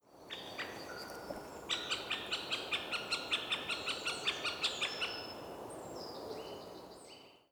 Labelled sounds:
Middle Spotted Woodpecker (Dendrocoptes medius)
- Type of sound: call
- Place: ROD Browarnik (near Tychy), Tychy, śląskie, Poland
- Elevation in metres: 260
- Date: 2021-02-25 10:09